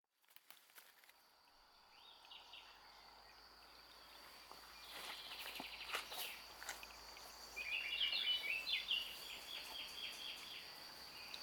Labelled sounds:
Common Nightingale (Luscinia megarhynchos)
- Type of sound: song
- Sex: male
- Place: Fley, Saône-et-Loire, Bourgogne-Franche-Comté, France
- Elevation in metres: 280
- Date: 2020-05-22 12:00